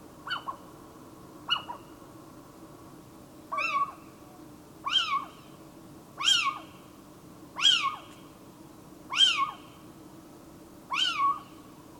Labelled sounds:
Little Owl (Athene noctua)
- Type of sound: song
- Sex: male
- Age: adult
- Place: Coudray, Mayenne, Pays de la Loire, France
- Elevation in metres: 70
- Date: 2021-08-02 00:30